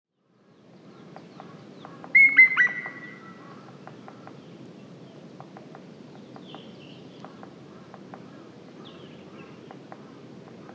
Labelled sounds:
Scaly-bellied Woodpecker (Picus squamatus)
- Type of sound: song
- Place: Langtang National Park (near Sing Gompa), Rasuwa, Bagmati Province, Nepal
- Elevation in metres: 3500
- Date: 2023-03-07 09:00